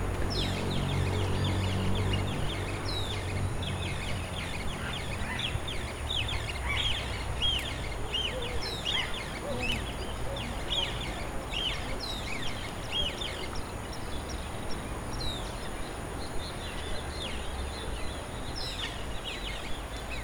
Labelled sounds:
Boat-billed Flycatcher (Megarynchus pitangua)
- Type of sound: call